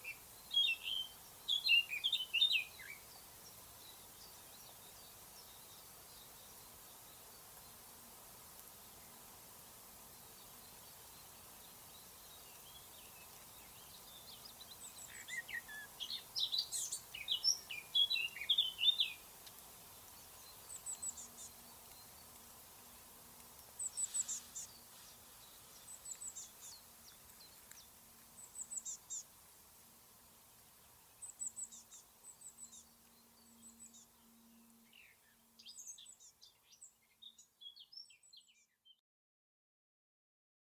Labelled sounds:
Eurasian Blackcap (Sylvia atricapilla)
- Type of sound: song